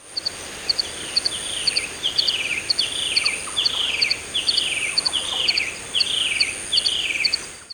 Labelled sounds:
Varied Triller (Lalage leucomela)
- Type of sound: song
- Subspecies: leucomela
- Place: Koah, Queensland, Australia
- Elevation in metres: 420
- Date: 2013-11-02 07:00